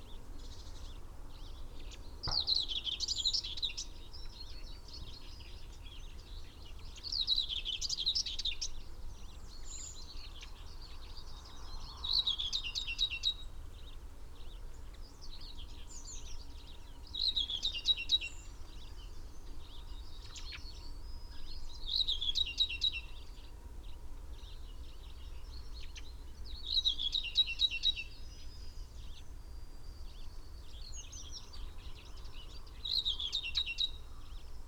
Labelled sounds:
Common Whitethroat (Curruca communis)
- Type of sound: song